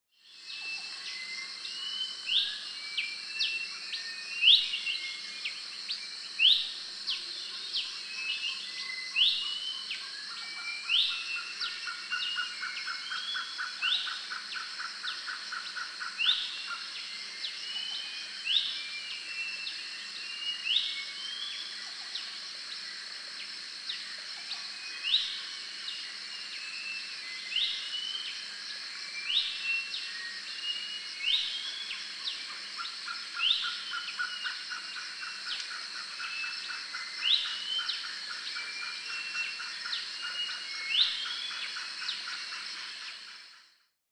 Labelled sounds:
Horsfield's Babbler (Malacocincla sepiaria)
- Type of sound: song
- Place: Kawag Danum, Sabah, Borneo, Malaysia
- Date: 2017-02-15 06:00